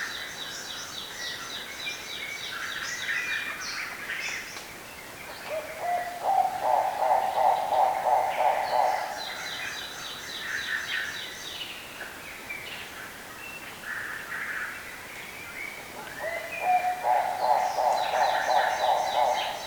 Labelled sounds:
Livingstone's Turaco (Tauraco livingstonii)
- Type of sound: song